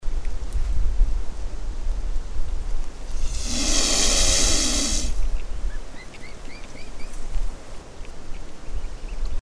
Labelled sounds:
Mute Swan (Cygnus olor)
- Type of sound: call
- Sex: female, male
- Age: juvenile
- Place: Drzesno Lake, Mazowieckie Voivodeship, Poland
- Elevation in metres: 70
- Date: 2014-08-25 13:00
- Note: habitat: lake behaviour: pair with 8 juvenile birds swimming near the lake edge, adults alarmed by my presence